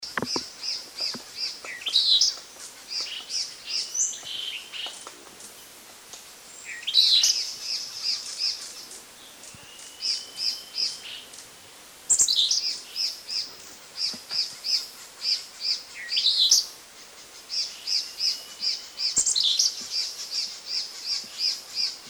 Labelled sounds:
Yellow-throated Euphonia (Euphonia hirundinacea)
- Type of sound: song
- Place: Rio Bravo Research Area, Orange Walk Dist., Belize
- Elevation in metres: 100
- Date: 1994-02-24
- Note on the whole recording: Natural songs. Probably in response to pishing